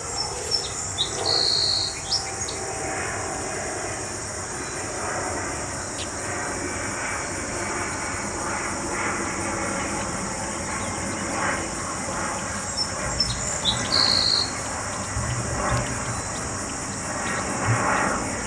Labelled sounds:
Song Sparrow (Melospiza melodia)
- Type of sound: song